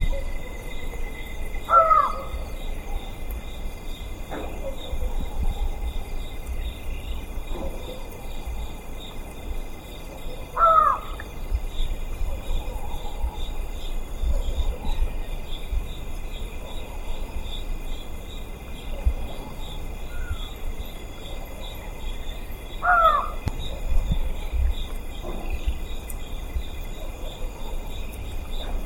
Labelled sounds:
Giant Scops Owl (Otus gurneyi)
- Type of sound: call
- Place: Mount Kitanglad, Mindanao, Philippines
- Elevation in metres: 2500
- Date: 2015-01-19 23:00